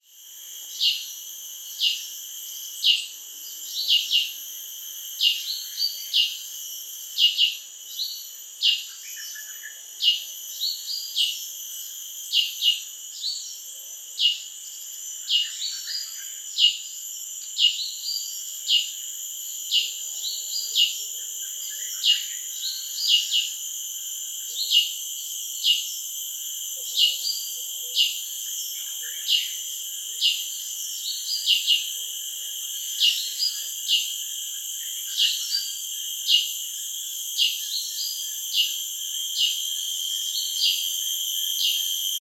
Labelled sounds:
Black-headed Bulbul (Brachypodius melanocephalos)
- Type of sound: call
- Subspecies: melanocephalos
- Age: adult
- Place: Sungai Melayu (near Danga Bay), Johor, Malaysia
- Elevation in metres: 0
- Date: 2024-03-23 09:30